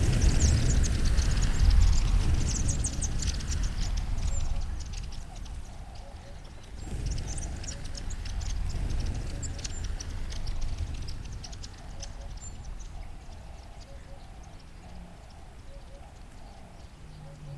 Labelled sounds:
White-winged Widowbird (Euplectes albonotatus)
- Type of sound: call